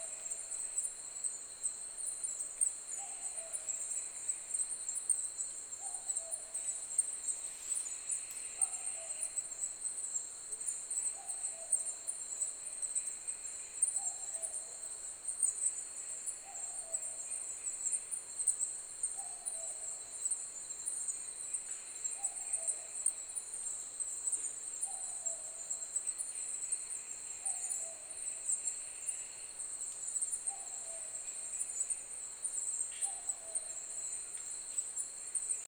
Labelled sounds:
Australian Boobook (Ninox boobook)
- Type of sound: call